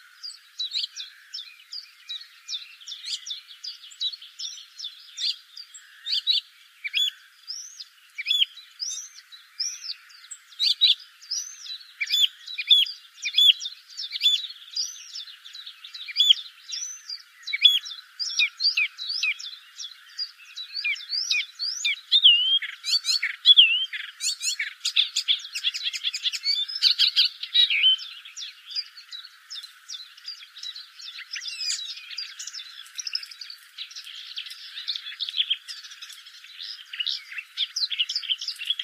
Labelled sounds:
Icterine Warbler (Hippolais icterina)
- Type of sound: song